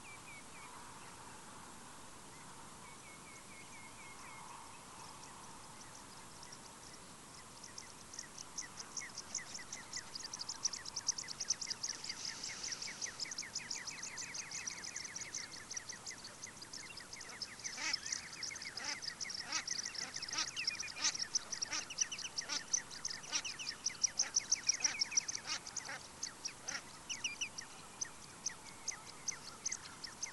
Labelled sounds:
Common Shelduck (Tadorna tadorna)
- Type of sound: nocturnal flight call
- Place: Saleen Creek, County Cork, Ireland
- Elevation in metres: 0
- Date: 2022-04-03 22:00